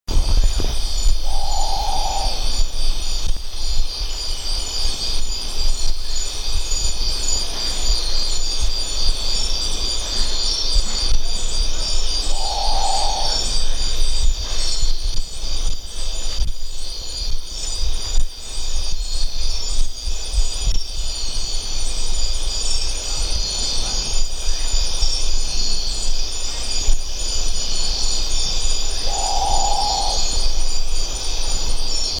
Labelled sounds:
Great Potoo (Nyctibius grandis)
- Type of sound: song
- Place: Pantiacolla Lodge, Manu, Madre de Dios, Peru
- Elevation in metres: 350
- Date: 2003-09-12 20:00